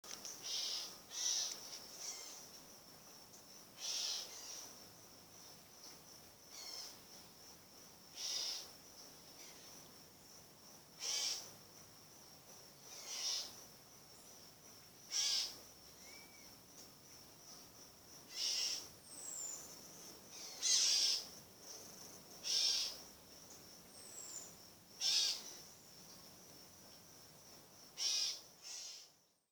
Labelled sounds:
Grey Catbird (Dumetella carolinensis)
- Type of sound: call
- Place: Finca Cashapa (Sector Las Urupas), Rio Amarillo, Santa Rita, Copan, Honduras
- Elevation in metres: 800
- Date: 2014-11-25 10:30
- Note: At least 4 individuals can be heard in the recording